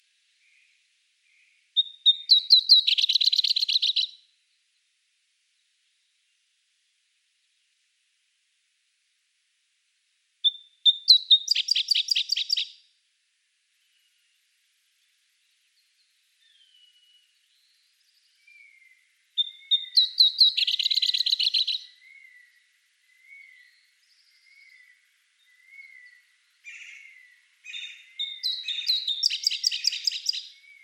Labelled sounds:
Abert's Towhee (Melozone aberti)
- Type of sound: song
- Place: De Anza Trail, Tubac, Santa Cruz County, Arizona, United States
- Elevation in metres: 950
- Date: 2015-03-22 07:30